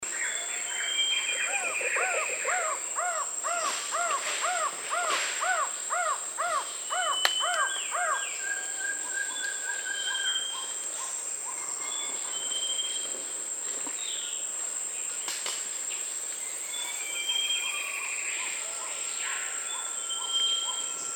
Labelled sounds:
Black-tailed Trogon (Trogon melanurus)
- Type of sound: song
- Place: Cristalino Jungle Lodge, MT, Brazil
- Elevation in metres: 260
- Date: 2003-12-01 09:20